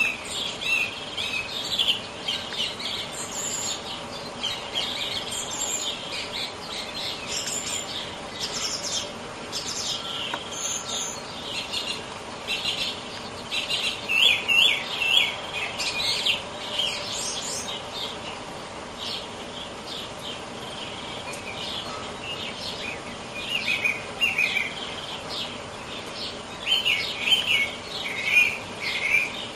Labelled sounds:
Song Thrush (Turdus philomelos)
- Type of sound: song